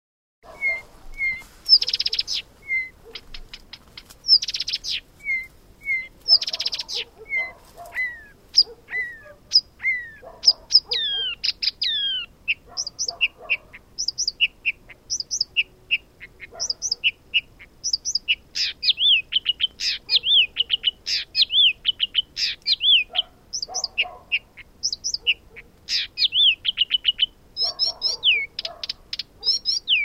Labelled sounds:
Blyth's Reed Warbler (Acrocephalus dumetorum)
- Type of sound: song
- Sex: male
- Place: Działdowo (near Kurki), działdowski, warmińsko-mazurskie, Poland
- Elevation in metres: 140
- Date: 2018-06-06 23:30
- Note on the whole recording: The same individual XC419412